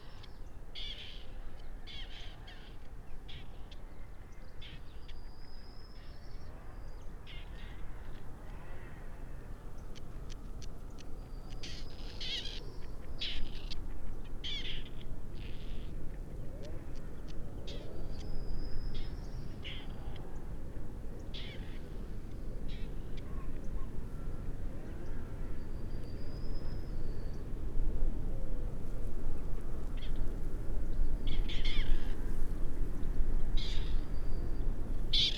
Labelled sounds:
Grey Partridge (Perdix perdix)